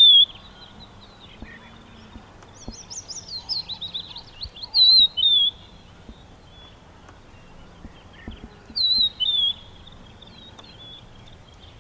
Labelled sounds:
Rufous-naped Lark (Mirafra africana)
- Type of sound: call